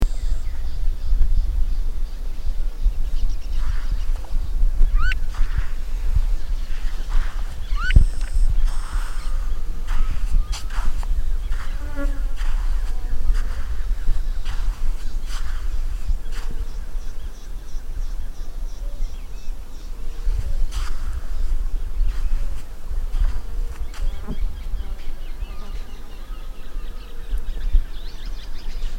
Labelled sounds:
Pied Plover (Hoploxypterus cayanus)
- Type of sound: call
- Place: Estação de Pesquisa do Canguçu - Pium - Tocantins State, Brazil
- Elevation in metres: 180
- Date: 2009-11-06 12:30